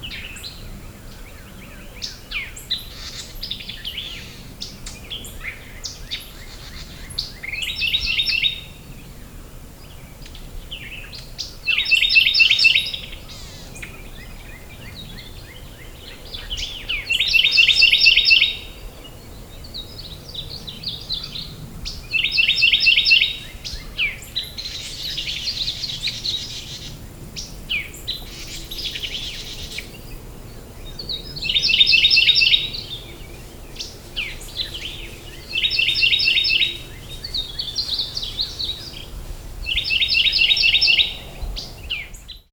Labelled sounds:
White-eyed Vireo (Vireo griseus)
- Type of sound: call